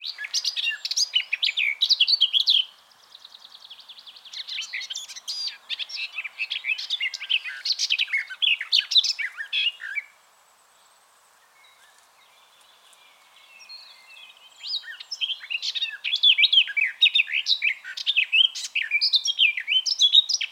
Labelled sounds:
Garden Warbler (Sylvia borin)
- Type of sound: song
- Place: Hochtaunuskreis (near Schmitten), Darmstadt, Hessen, Germany
- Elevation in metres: 850
- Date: 2020-05-16 07:00